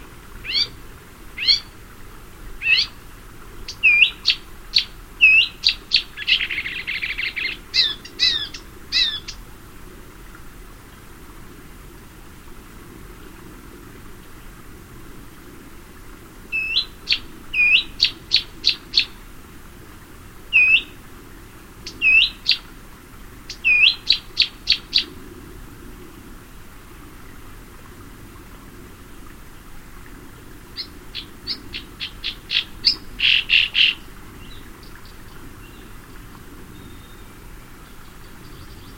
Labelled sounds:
Marsh Warbler (Acrocephalus palustris)
- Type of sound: song